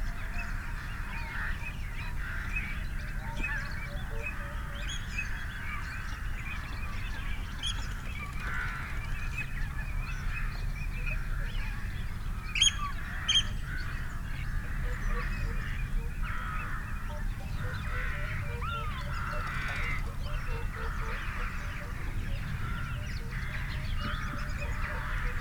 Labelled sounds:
Song Thrush (Turdus philomelos)
- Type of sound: song
- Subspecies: philomelos
- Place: Caerlaverock WWT, Dumfriesshire, Scotland, United Kingdom
- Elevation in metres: 10
- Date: 2022-02-04 08:30